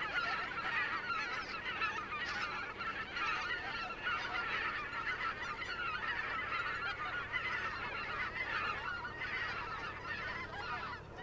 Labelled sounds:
Greater White-fronted Goose (Anser albifrons)
- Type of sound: call